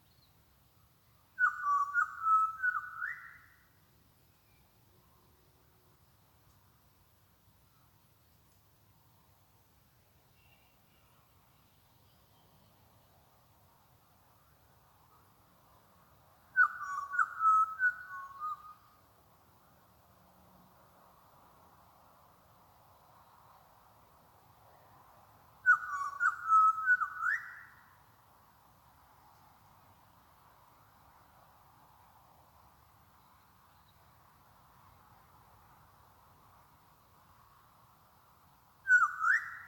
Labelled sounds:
Pied Butcherbird (Cracticus nigrogularis)
- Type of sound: call
- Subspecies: nigrogularis
- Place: Aspley, Brisbane City, Queensland, Australia
- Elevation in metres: 30
- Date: 2019-09-29 03:55
- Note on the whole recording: nocturnal vocalisation